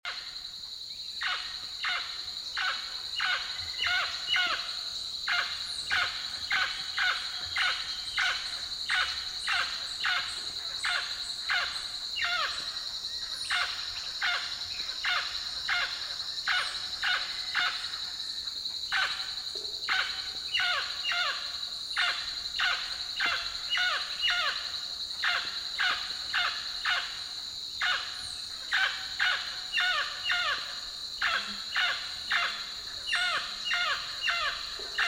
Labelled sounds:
Southern Mealy Amazon (Amazona farinosa)
- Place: PNN Chiribiquete, mesay Alto, Colombia
- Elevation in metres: 350
- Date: 2000-01-01